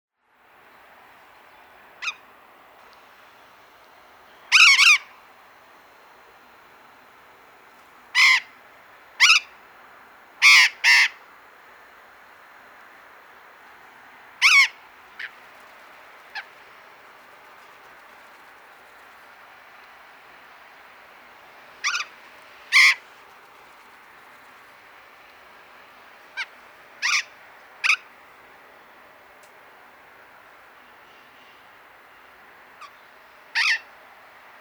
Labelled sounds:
Burrowing Parrot (Cyanoliseus patagonus)
- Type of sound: call
- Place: National City, San Diego County, California, United States
- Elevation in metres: 0
- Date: 2022-02-28 06:47
- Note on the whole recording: four on wire, introduced population, there are a small number of Burrowing Parakeets (Parrots) in nearby neighborhoods